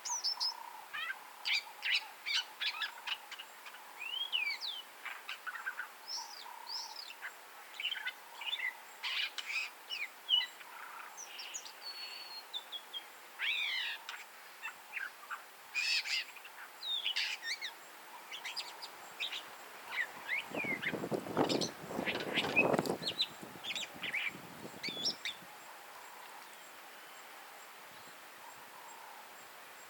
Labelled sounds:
Mocking Cliff Chat (Thamnolaea cinnamomeiventris)